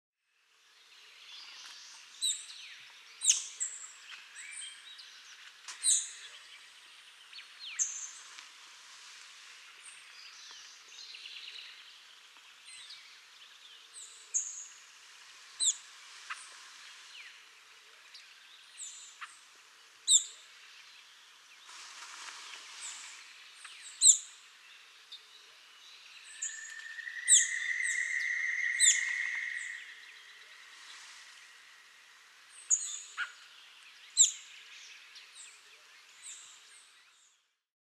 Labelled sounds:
Rufous-bellied Thrush (Turdus rufiventris)
- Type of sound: call
- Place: Santa Laura pass, Salta, Argentina
- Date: 2013-10-16 08:00